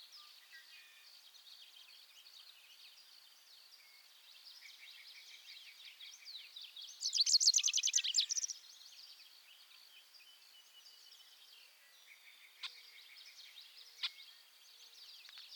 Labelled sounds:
Rufous-crowned Sparrow (Aimophila ruficeps)
- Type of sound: song